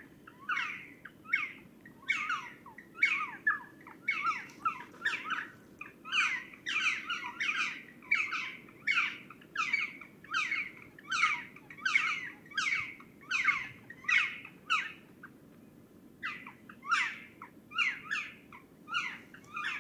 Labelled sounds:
Black Woodpecker (Dryocopus martius)